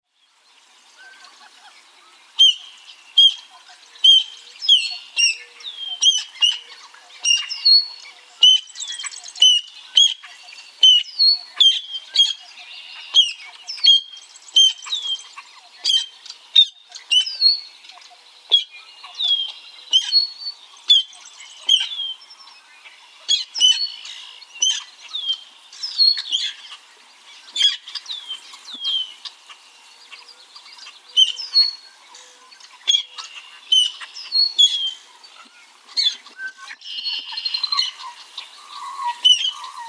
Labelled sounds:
Virginia Rail (Rallus limicola)
- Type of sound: alarm call
- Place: Baie-du-Febvre, Nicolet-Yamaska, Québec, Canada
- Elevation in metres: 10
- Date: 2013-06-09 08:56